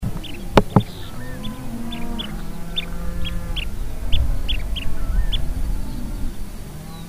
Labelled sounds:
Collared Plover (Charadrius collaris)
- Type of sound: call
- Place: Estancia La Elena, Ruta 62 y arroyo Saladillo, 25 km al W de Cayasta, departamento Garay, Santa Fe, Argentina
- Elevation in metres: 40
- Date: 2012-02-01